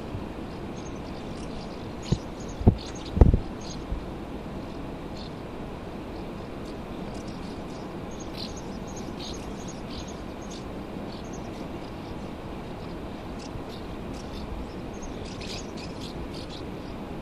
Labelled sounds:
Common House Martin (Delichon urbicum)